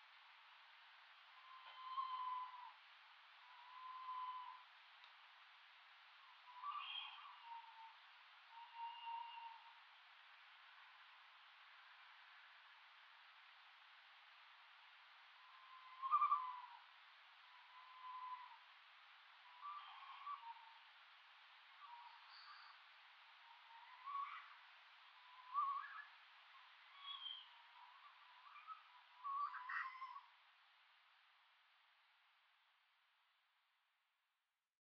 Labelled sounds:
Tawny Owl (Strix aluco)
- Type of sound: song